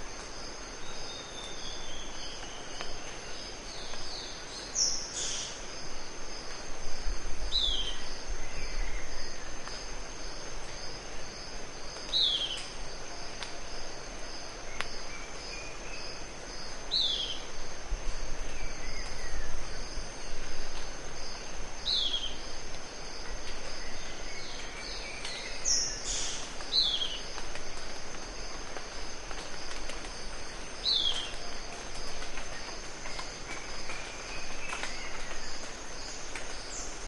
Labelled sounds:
Round-tailed Manakin (Ceratopipra chloromeros)
- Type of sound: song